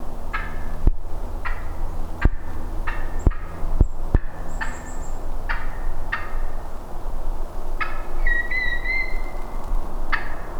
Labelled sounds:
Wild Turkey (Meleagris gallopavo)
- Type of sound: call, song
- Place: Masonville Township (near Rapid River), Delta County, Michigan, United States
- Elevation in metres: 190
- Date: 2022-12-09 12:00
- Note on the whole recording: Unmodified recording of unseen bird(s) made from edge of deciduous woods. This is an excerpt of a longer recording, XC769323. Song is like a whining dog ending with a final yelp and sometimes like a barking seal. Interspersed clucks. The final note of the song in one case is continuous with the following cluck. Distant similar calls can be heard presumably from another bird, and seen on the sonogram. Clucks form couplets towards the end. Temperature 29 degrees F with heavily overcast sky, snow predicted. Light dusting of snow on ground. I did see, fleetingly, through branches of shrubs, a grouse-sized bird run on the ground, but only part of the bird was visible, and I am not sure whether it was a grouse or a young turkey or the bird making the sounds. Birches, ash trees, other deciduous, and Northern White Cedars, and some spruce trees in the woods